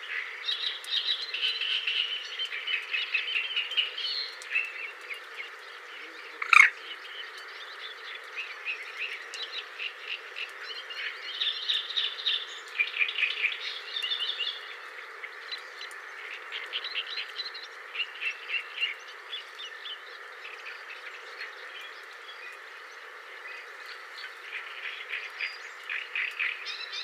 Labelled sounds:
Great Reed Warbler (Acrocephalus arundinaceus)
- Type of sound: song